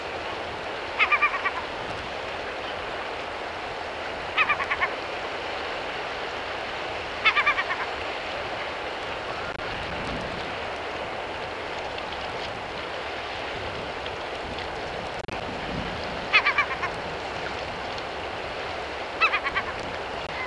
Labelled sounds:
European Herring Gull (Larus argentatus)
- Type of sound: call, nocturnal flight call
- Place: Île-de-Sein, Finistère, Bretagne, France
- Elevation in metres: 0
- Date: 2020-09-01 01:00